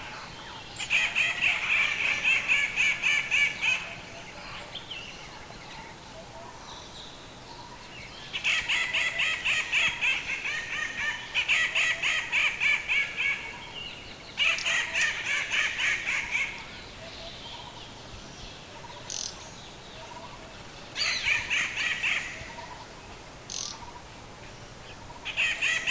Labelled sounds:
Rufous Treepie (Dendrocitta vagabunda)
- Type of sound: call
- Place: Sabsadao Station, Thablan National Park, Thailand
- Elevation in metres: 280
- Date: 2014-03-11 07:15
- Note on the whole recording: 3 birds calling from trees, along dirt road north of the ranger station